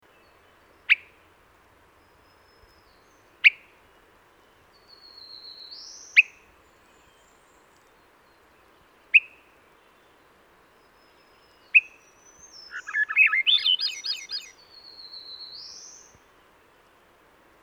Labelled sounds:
Swainson's Thrush (Catharus ustulatus)
- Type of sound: call
- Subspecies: swainsoni
- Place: Hubbard Brook Experimental Forest, Grafton Co., New Hampshire, United States
- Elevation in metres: 850
- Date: 2010-05-21 06:00
- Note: 'pip' call